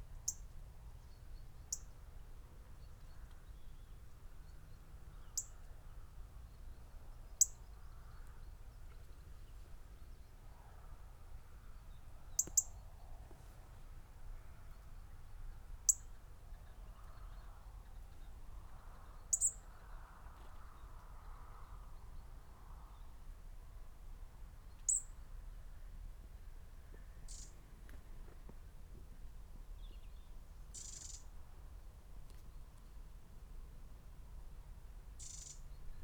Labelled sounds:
European Robin (Erithacus rubecula)
- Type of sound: call